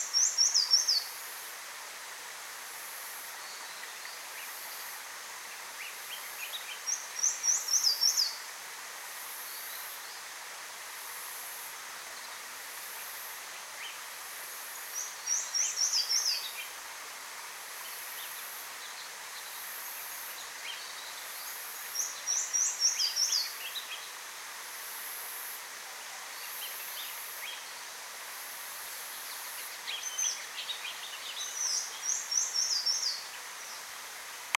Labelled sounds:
Sulphur-breasted Warbler (Phylloscopus ricketti)
- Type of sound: song